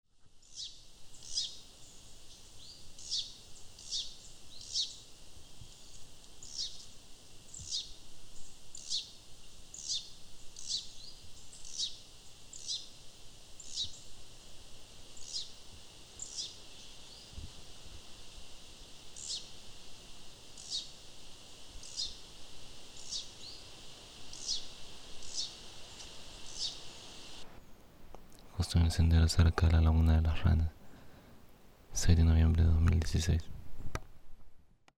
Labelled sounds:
Rufous-browed Wren (Troglodytes rufociliatus)
- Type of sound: call
- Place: Juayua, Sonsonate, El Salvador
- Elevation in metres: 1800
- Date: 2016-11-06 07:30